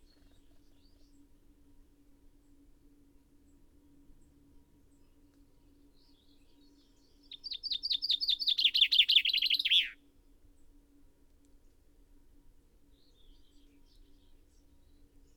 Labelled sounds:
Common Chaffinch (Fringilla coelebs)
- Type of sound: song